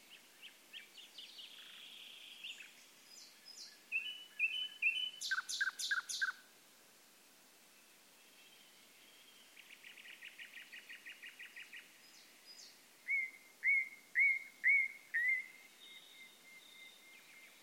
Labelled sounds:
Common Nightingale (Luscinia megarhynchos)
- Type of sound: song